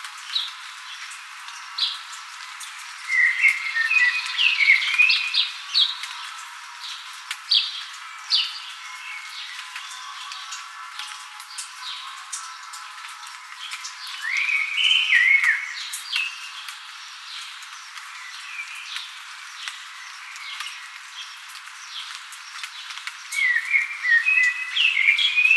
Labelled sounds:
Common Blackbird (Turdus merula)
- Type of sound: song